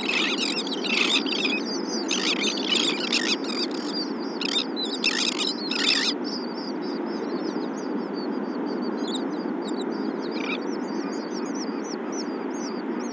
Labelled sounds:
Elegant Tern (Thalasseus elegans)